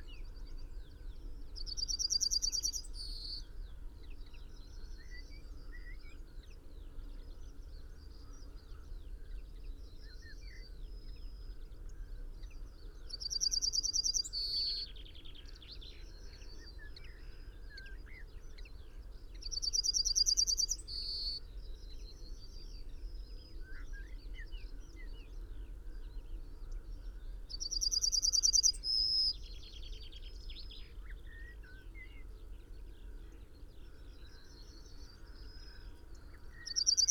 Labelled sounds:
Yellowhammer (Emberiza citrinella)
- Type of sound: song